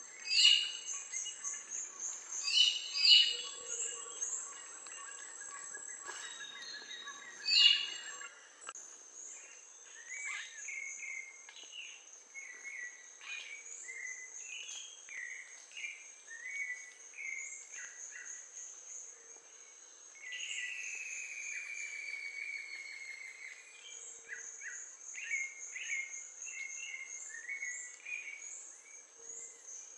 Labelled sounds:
Hauxwell's Thrush (Turdus hauxwelli)